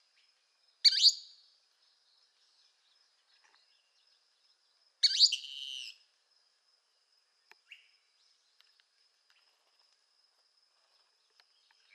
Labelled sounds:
Thick-billed Kingbird (Tyrannus crassirostris)